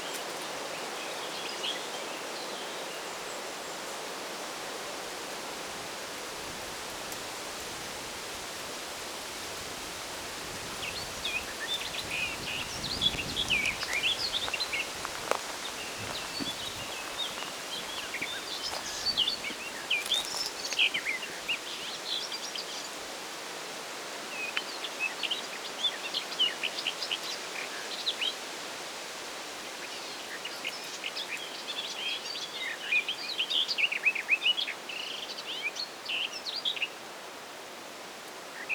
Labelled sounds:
Garden Warbler (Sylvia borin)